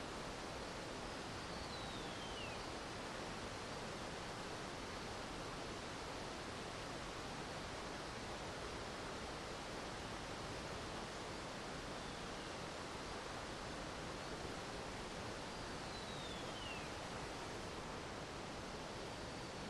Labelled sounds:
Tawny Fish Owl (Ketupa flavipes)
- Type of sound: call